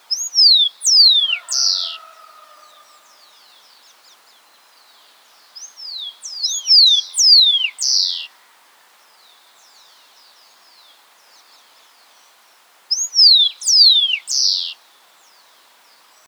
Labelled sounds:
Rufous-collared Sparrow (Zonotrichia capensis)
- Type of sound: song